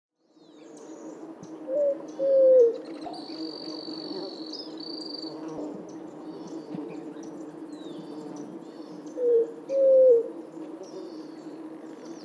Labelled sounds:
White-tipped Dove (Leptotila verreauxi)
- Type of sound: song
- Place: 20 km west of Taco Pozo, Salta, Argentina
- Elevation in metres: 20
- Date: 2013-10-23 17:00